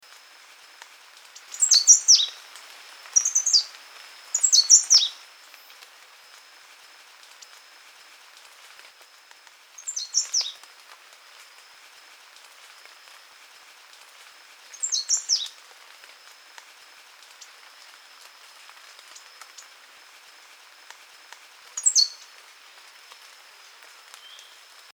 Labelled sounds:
Mountain Leaf Warbler (Phylloscopus trivirgatus)
- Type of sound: song
- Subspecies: trivirgatus
- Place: Gunung Rinjani, above Senaru, Lombok, West Nusa Tenggara, Indonesia
- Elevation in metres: 800
- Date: 2012-11-13 13:02